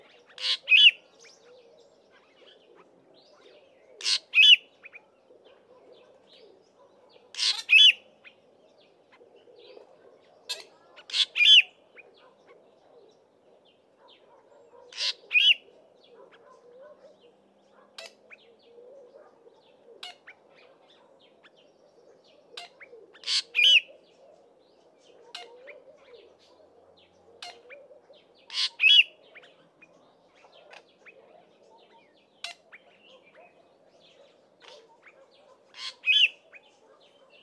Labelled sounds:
Fork-tailed Drongo (Dicrurus adsimilis)
- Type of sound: song
- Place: Makana Local Municipality (near Grahamstown), Western District, Eastern Cape, South Africa
- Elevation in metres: 600
- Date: 2021-01-23 10:00